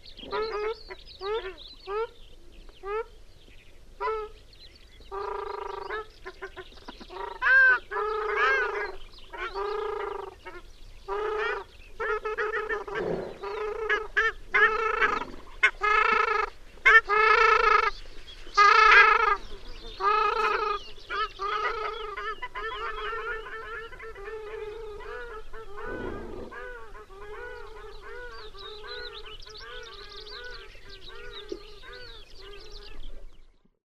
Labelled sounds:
Ruddy Shelduck (Tadorna ferruginea)
- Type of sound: call